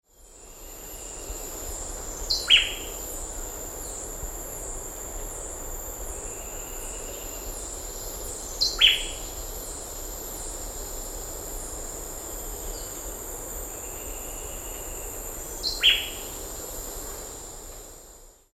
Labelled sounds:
Bay Wren (Cantorchilus nigricapillus)
- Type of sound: call, calls
- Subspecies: connectens
- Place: Esmeraldas: Playa de Oro, village and vicinity, Río Santiago, Ecuador
- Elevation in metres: 60
- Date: 1999-07-26